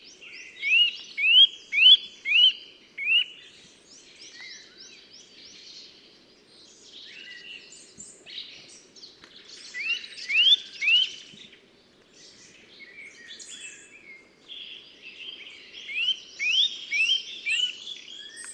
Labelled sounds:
Eurasian Nuthatch (Sitta europaea)
- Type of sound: song
- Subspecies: rubiginosa
- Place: Hirkan, Azerbaijan
- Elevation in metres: 200
- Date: 2012-03-20 07:00